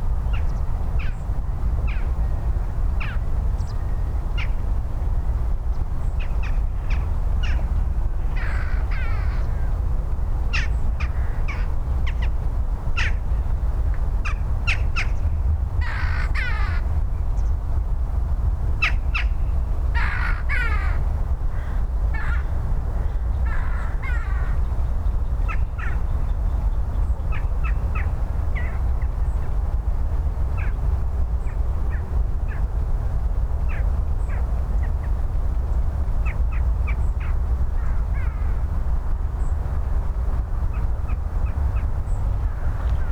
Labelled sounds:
Western Jackdaw (Coloeus monedula)
- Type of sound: flight call